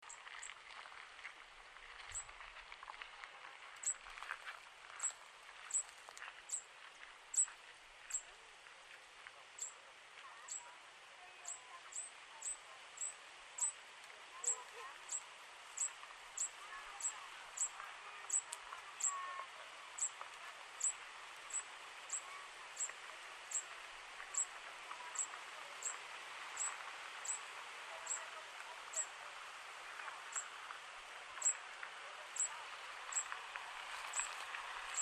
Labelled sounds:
Yellow-crowned Bishop (Euplectes afer)
- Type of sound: call
- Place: Salreu, Estarreja, Aveiro, Portugal
- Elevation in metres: 10
- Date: 2016-09-10 17:35